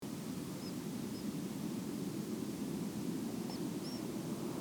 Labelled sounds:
Eurasian Coot (Fulica atra)
- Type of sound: flight call
- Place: Maarn, Utrechtse Heuvelrug, Utrecht, Netherlands
- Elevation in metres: 30
- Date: 2017-03-07 23:30
- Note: Recorder records all night to record calls of nocturnal migrants. I have made recordings similar to this one several times in both early and late spring and in autumn (september and october) So far no one was able to identify this sound. See also XC360253